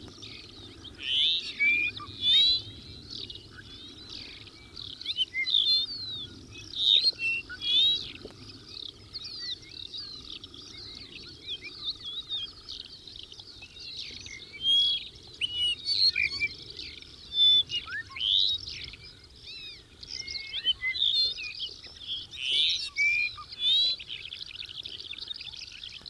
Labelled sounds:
Dupont's Lark (Chersophilus duponti)
- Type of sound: song
- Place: Urrea de Jalón, Zaragoza, Aragón, Spain
- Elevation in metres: 300
- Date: 2015-04-12 07:00